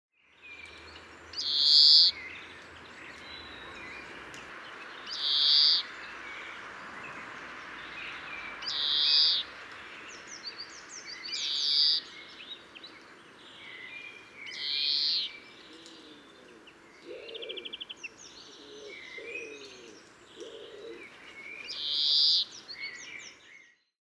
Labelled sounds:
European Greenfinch (Chloris chloris)
- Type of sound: call
- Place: Tuin Rijmenam, Antwerpen, Vlaanderen, Belgium
- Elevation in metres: 10
- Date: 2020-03-27 17:00